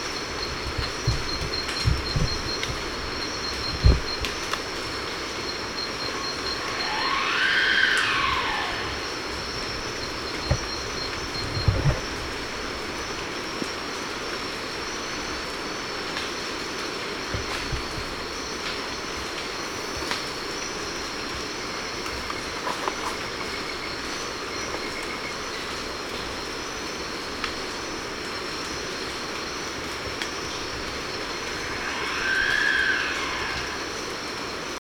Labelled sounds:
Wattled Guan (Aburria aburri)
- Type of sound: song